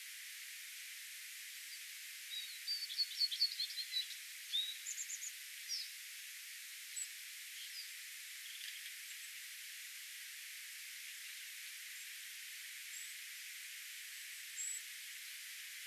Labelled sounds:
Eurasian Siskin (Spinus spinus)
- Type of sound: call